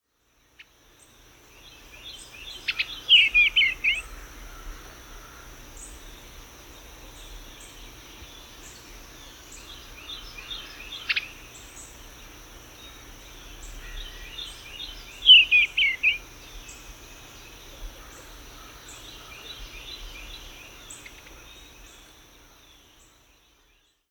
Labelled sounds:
Eastern Bluebird (Sialia sialis)
- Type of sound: call, song
- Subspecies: sialis
- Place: Skidaway Island, Chatham County, GA USA, United States
- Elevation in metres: 0
- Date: 2019-06-16 06:00
- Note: Not sure whether bluebird has a dawn song. Perched on a roof about 20m from its nest. Waiting to attack the rear-view mirrors on my vehicle and drive off a competitor